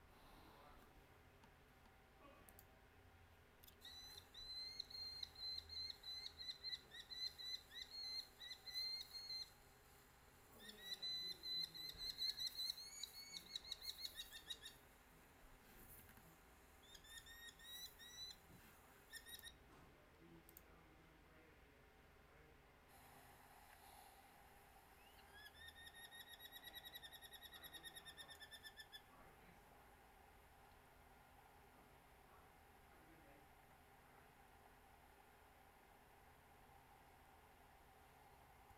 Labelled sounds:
Merlin (Falco columbarius)
- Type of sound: call
- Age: juvenile
- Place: Pittsburgh, Allegheny County, Pennsylvania, United States
- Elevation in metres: 300
- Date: 2022-08-06 12:44
- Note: Habitat was a college campus and residential area with large trees where merlins had nested. Juvenile was calling, no adults seen